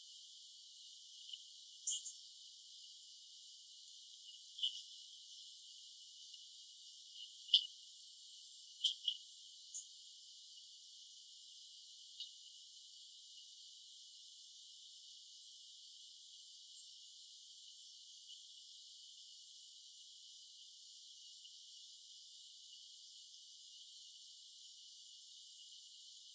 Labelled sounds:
Hawfinch (Coccothraustes coccothraustes)